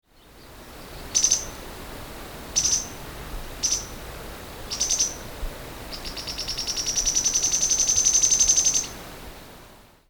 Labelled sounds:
Sharp-tailed Streamcreeper (Lochmias nematura)
- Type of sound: call, song
- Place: Praia Grande - Santa Catarina, Brazil
- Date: 2012-05-11 07:28